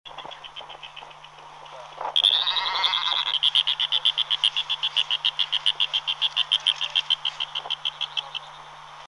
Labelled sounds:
Shy Albatross (Thalassarche cauta)
- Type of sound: nesting birds in colony
- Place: Aukland Islands, New Zealand
- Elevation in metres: 250
- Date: 2000-11-27 09:00
- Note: taken of a video. Most calls made as member of pair arrived